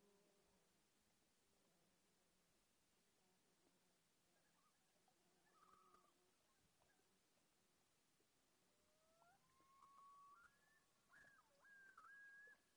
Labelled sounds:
Common Loon (Gavia immer)